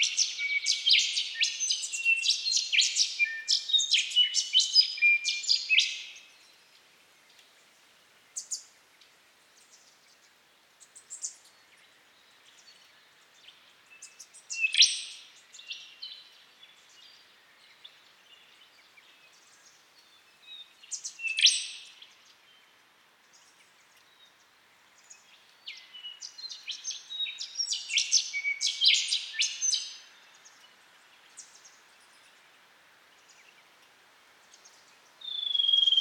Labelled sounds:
Rufous Songlark (Cincloramphus mathewsi)
- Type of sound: song